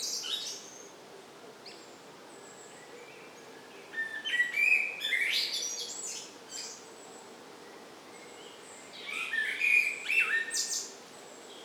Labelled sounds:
Common Blackbird (Turdus merula)
- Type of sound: song